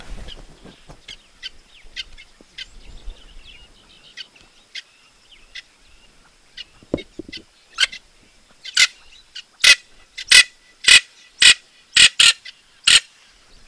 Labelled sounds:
Yellow-necked Spurfowl (Pternistis leucoscepus)
- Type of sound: call
- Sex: male
- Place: Borena, Oromia, Ethiopia
- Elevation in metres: 1500
- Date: 2019-11-03 08:00
- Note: Recorded with my ZOOM H5 Handy Recorder. High Pass Filter applied with Audacity. The bird are just next to the road outside of Negele when going to the Liben Plain. So I stop to try to get pictures. Think it is a male due to spur on the legs Picture 1